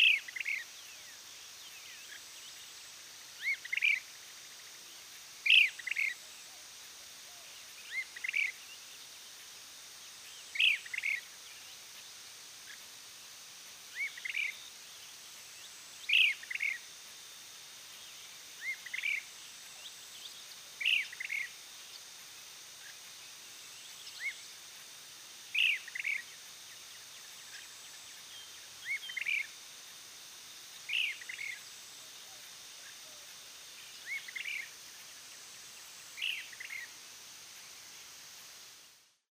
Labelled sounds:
Brown-crested Flycatcher (Myiarchus tyrannulus)
- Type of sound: dawn song